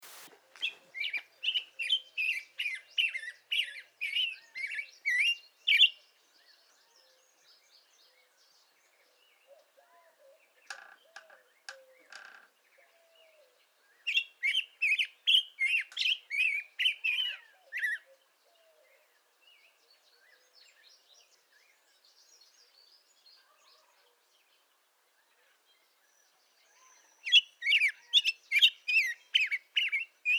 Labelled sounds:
Black-headed Grosbeak (Pheucticus melanocephalus)
- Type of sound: subsong
- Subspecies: melanocephalus
- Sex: male
- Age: adult
- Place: Portal, Arizona, United States
- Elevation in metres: 1400
- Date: 2022-04-29 06:19
- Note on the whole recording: subsong of 1 year old male from an exposed perch on top of a 10 m elm tree